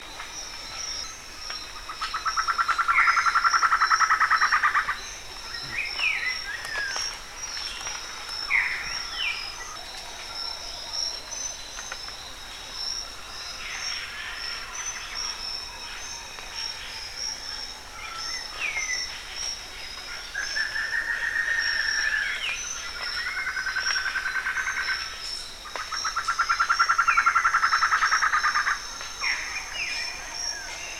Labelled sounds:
Amazonian Antshrike (Thamnophilus amazonicus)
- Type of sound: song
- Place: Rio Cristalino Jungle Lodge, Mato Grosso, Brazil
- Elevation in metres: 200
- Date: 2005-07-22 07:45
- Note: ID certainty 100%. (Archiv. tape 372 side B track 48 seq. A)